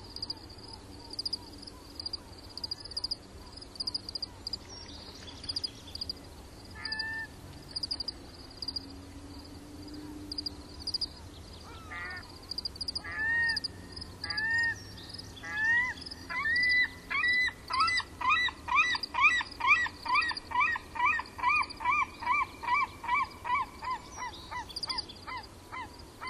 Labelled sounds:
Glaucous-winged Gull (Larus glaucescens)
- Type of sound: call